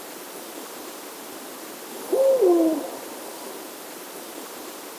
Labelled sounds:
Barred Owl (Strix varia)
- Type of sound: call
- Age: adult
- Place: Highland Snow Park, Okanogan National Forest, Okanogan Co., Washington, United States
- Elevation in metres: 1200
- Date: 2021-05-16 03:51
- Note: Bird unseen. This is the one note recorded after a series of notes were heard